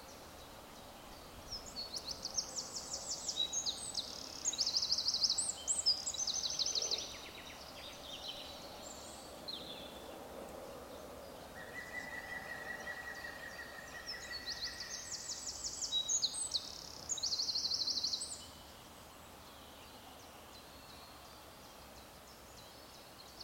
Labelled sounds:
Eurasian Wren (Troglodytes troglodytes)
- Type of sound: song